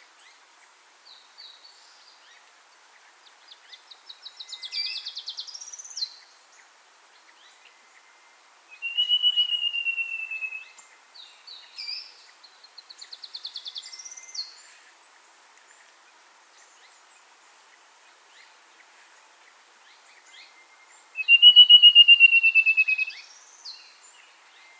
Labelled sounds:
Slaty-crowned Antpitta (Grallaricula nana)
- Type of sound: song